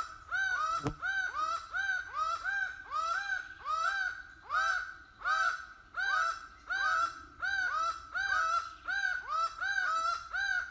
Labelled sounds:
Laughing Falcon (Herpetotheres cachinnans)
- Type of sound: duet